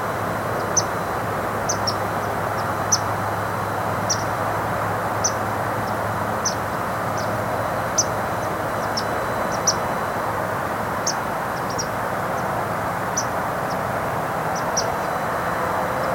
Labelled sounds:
Swamp Sparrow (Melospiza georgiana)
- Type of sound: call